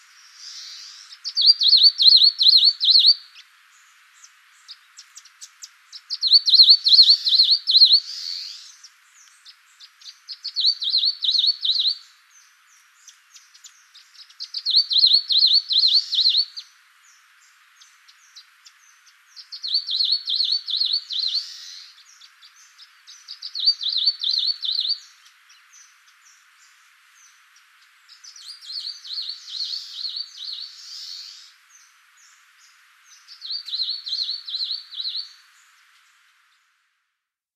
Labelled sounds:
Rufous-crowned Greenlet (Hylophilus poicilotis)
- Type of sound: call, song
- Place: Serra dos Orgaos National Park. Teresopolis, Brazil
- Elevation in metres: 1400
- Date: 2015-11-03 09:00